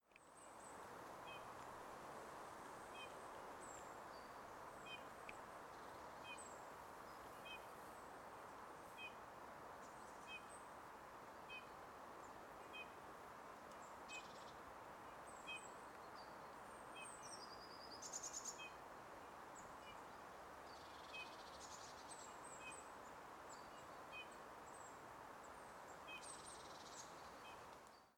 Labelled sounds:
Eurasian Bullfinch (Pyrrhula pyrrhula)
- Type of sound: call
- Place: Puotila, Helsinki, Uusimaa, Finland
- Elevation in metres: 20
- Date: 2019-10-12 11:35
- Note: High-pass filter